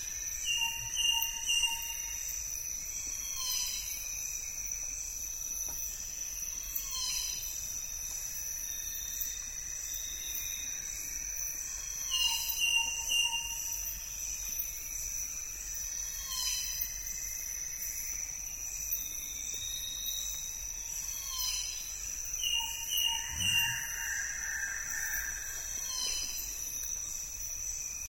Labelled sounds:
Spangled Drongo (Dicrurus bracteatus)
- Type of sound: call